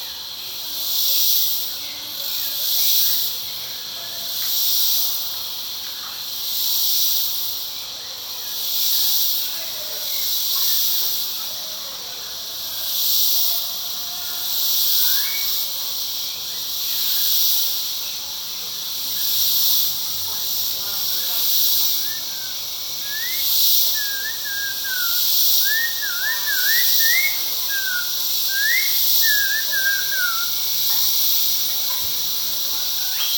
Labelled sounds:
Audubon's Oriole (Icterus graduacauda)
- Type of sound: song